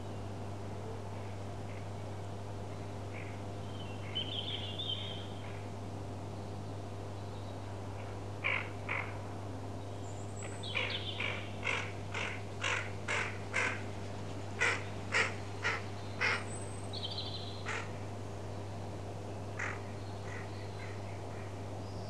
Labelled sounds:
Tufted Duck (Aythya fuligula)
- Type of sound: call, nocturnal flight call
- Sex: male
- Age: adult
- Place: Stratford-on-Avon District (near Earlswood), Warwickshire, England, United Kingdom
- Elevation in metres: 140
- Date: 2023-05-13 04:21
- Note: +5 gain made to this recording of a male Tufted Duck flying over a suburban garden at night. The calls of a second bird can just be made out and a local European Robin can be heard in song. The Tufted Duck is a common resident on two nearby canal feeder reservoirs but is seldom heard. This may be because they are generally quiet, particularly at nigh,t but it may just be that the calls do not travel very far